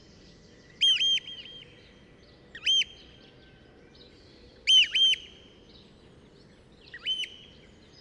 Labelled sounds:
Eurasian Oystercatcher (Haematopus ostralegus)
- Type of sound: flight call
- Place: Wageningen, Wageningen, Gelderland, Netherlands
- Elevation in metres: 10
- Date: 2016-06-25 05:30